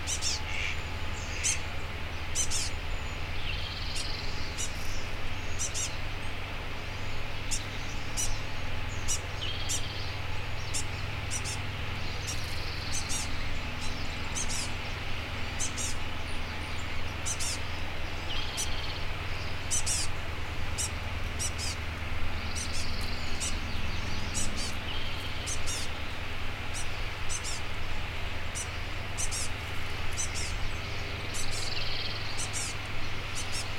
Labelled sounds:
Chestnut-backed Chickadee (Poecile rufescens)
- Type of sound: call